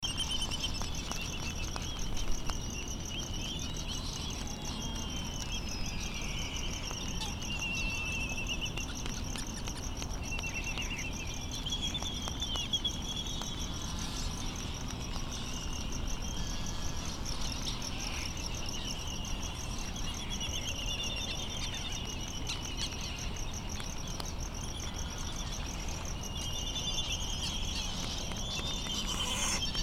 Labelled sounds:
Laysan Albatross (Phoebastria immutabilis)
- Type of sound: call, song
- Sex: female, male
- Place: Sand Island Midway Atoll, United States
- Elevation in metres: 10
- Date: 2012-03-14 03:40
- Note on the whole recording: Laysan albatross soundscape ... open mic ... plus cricket